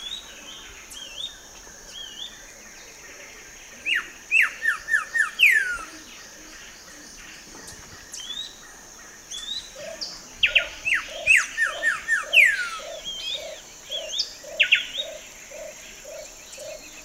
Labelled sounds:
Blue-grey Saltator (Saltator coerulescens)
- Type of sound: song